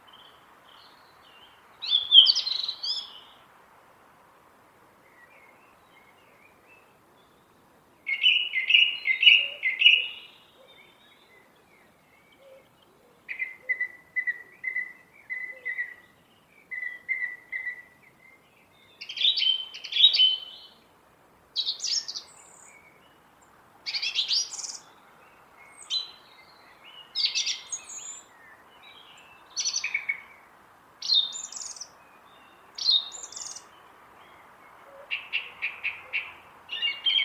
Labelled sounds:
Song Thrush (Turdus philomelos)
- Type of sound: song